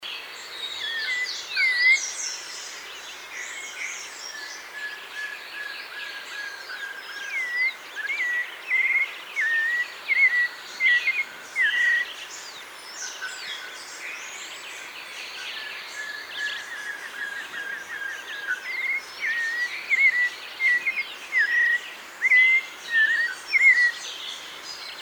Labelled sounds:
White-necked Thrush (Turdus albicollis)
- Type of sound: song
- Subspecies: albicollis
- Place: Serra da Bocaina State Park. Parati-Cunha road, Brazil
- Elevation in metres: 750
- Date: 2003-01-02 05:35